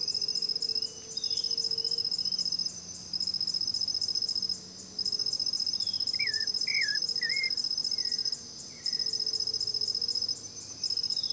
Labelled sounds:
Pale-breasted Thrush (Turdus leucomelas)
- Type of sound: dawn song